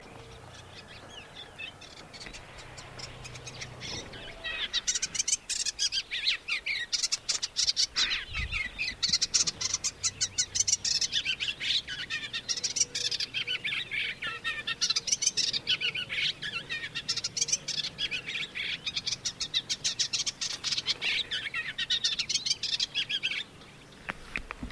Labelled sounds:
Eastern Olivaceous Warbler (Iduna pallida)
- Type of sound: song
- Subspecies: reiseri
- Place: Province de Ouarzazate, Drâa-Tafilalet, Morocco
- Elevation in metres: 1100
- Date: 2017-04-08 08:00